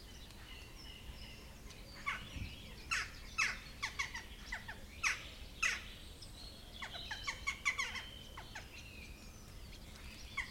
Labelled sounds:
Western Jackdaw (Coloeus monedula)